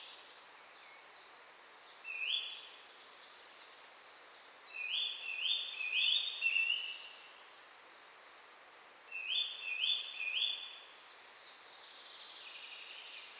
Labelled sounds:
Eurasian Nuthatch (Sitta europaea)
- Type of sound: call